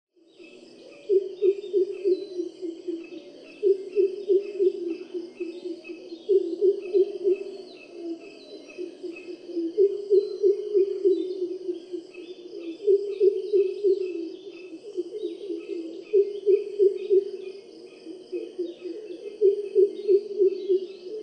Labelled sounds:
Greater Coucal (Centropus sinensis)
- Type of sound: call
- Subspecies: parroti
- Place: Thattekad--The Hornbill Camp, Ernakulam County, Kerala, India
- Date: 2017-04-12 5:45